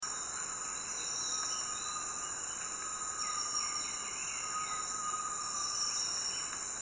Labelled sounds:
Great Tinamou (Tinamus major)
- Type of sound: song
- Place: Carauari, State of Amazonas, Brazil
- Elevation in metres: 90
- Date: 2015-09-02 08:00